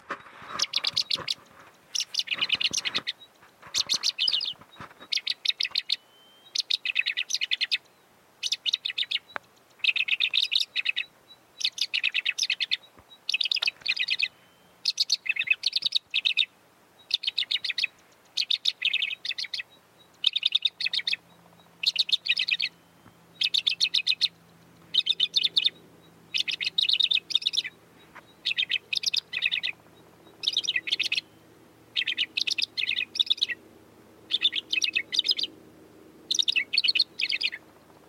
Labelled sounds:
Melodious Lark (Mirafra cheniana)
- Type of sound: call, imitation
- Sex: male
- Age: adult
- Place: Cypherwater, Brandfort, Free State, South Africa
- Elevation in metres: 1500
- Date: 2016-09-23 06:30